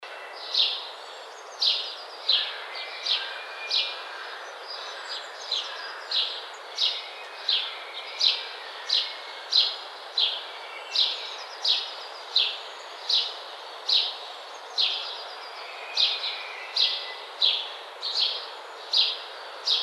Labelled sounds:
House Sparrow (Passer domesticus)
- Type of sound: song
- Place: Augsburg, Vogelmauer 13, Germany
- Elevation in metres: 480
- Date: 2015-04-05